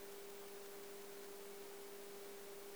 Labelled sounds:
Fuss' Bright Bush-cricket (Poecilimon fussii)
- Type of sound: calling song
- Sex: male
- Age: adult
- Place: Kiev District, Kanev, Forest Reserve, und Umgebung, Ukraine
- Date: 1996-07-09
- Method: studio recording
- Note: Filename: pofu9605_250.wav; tape no.: RKG96-1; Mikroentfernung 8 cm, Bandgeschwindigkeit bei Aufnahme 60 ips